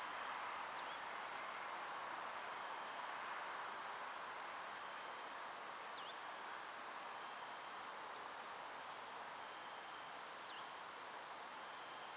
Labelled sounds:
Spotted Redshank (Tringa erythropus)
- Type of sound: flight call, nocturnal flight call
- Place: Vescovato, Haute-Corse, Corse, France
- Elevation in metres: 50
- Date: 2020-08-21 02:30